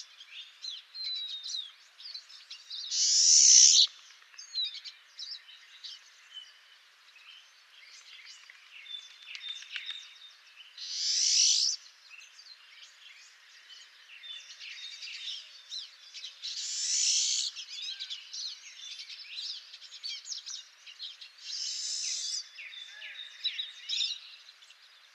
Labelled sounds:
Pine Siskin (Spinus pinus)